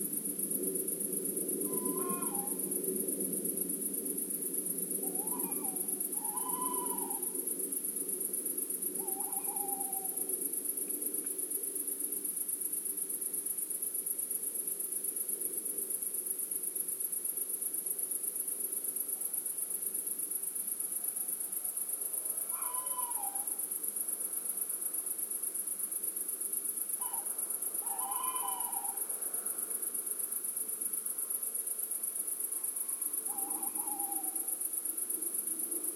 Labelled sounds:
Tawny Owl (Strix aluco)
- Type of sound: call